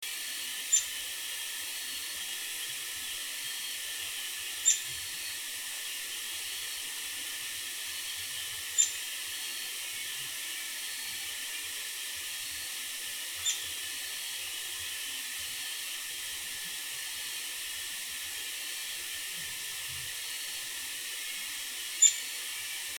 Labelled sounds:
Atlantic Royal Flycatcher (Onychorhynchus swainsoni)
- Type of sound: call
- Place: Monte Alegre, Telêmaco Borba, Paraná, Brazil
- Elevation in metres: 850
- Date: 2016-03-03 07:00
- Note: FCF01588 - Fonoteca Casa da Floresta